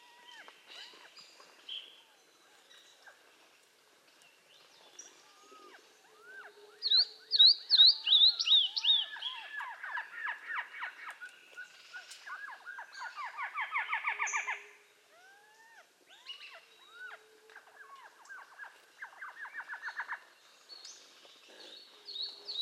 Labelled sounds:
Red-breasted Chat (Granatellus venustus)
- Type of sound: song